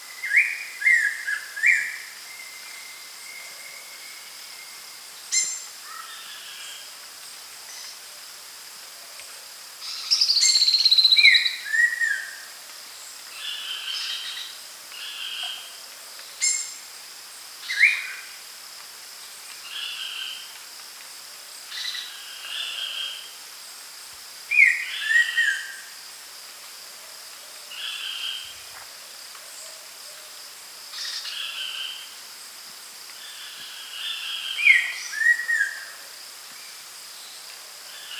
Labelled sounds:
Black-throated Grosbeak (Saltator fuliginosus)